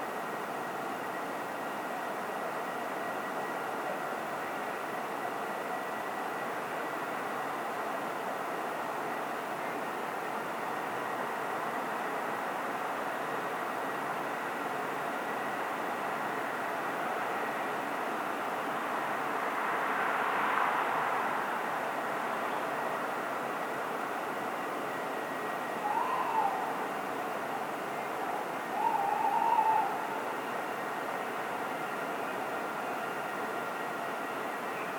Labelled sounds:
Tawny Owl (Strix aluco)
- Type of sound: song